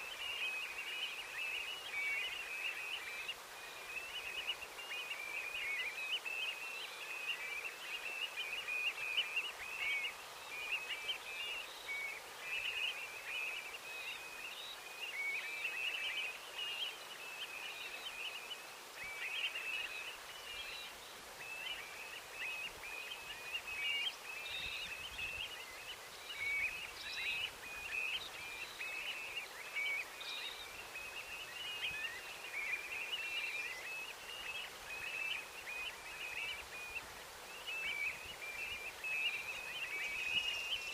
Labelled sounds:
Common Ringed Plover (Charadrius hiaticula)